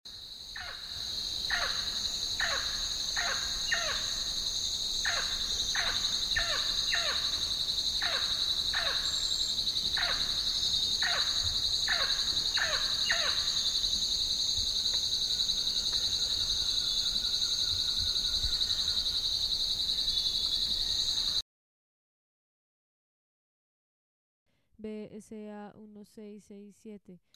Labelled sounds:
Southern Mealy Amazon (Amazona farinosa)